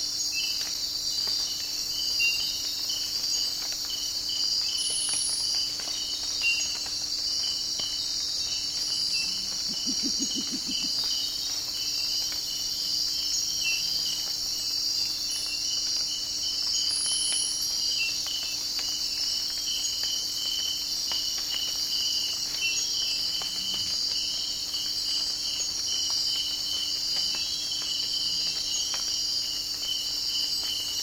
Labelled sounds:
Spectacled Owl (Pulsatrix perspicillata)